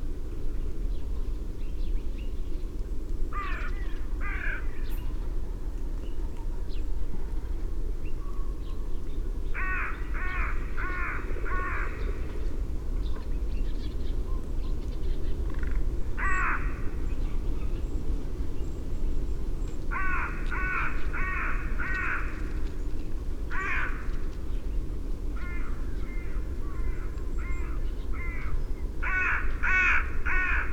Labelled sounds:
Carrion Crow (Corvus corone)